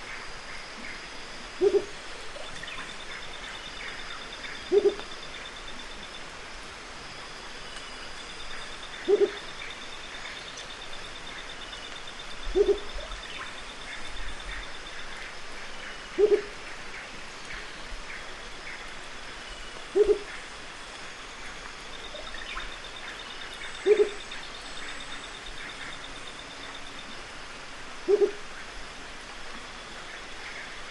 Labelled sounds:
Rufous Motmot (Baryphthengus martii)
- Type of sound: song